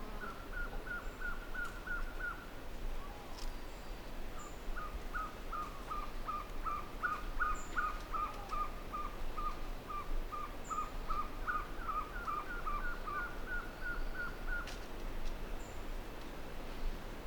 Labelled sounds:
Gartered Trogon (Trogon caligatus)
- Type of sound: call